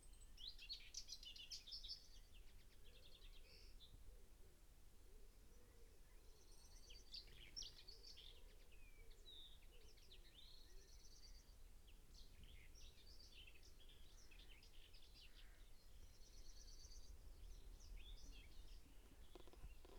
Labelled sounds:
Corn Bunting (Emberiza calandra)
- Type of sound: song